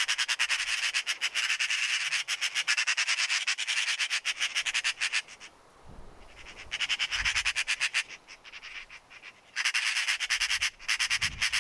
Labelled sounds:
Eurasian Magpie (Pica pica)
- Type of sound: call